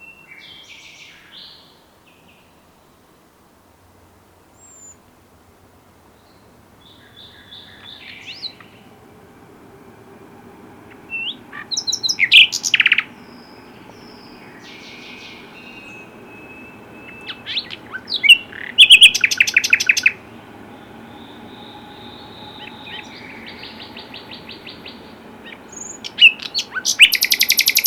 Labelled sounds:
Common Nightingale (Luscinia megarhynchos)
- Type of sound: song